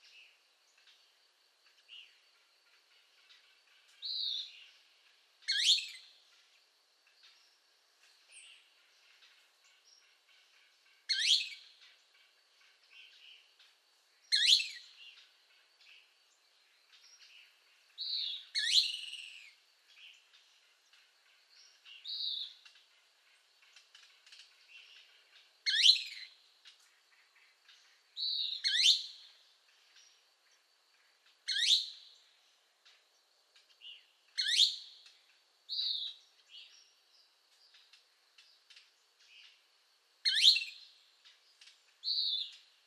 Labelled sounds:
Thick-billed Kingbird (Tyrannus crassirostris)
- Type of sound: call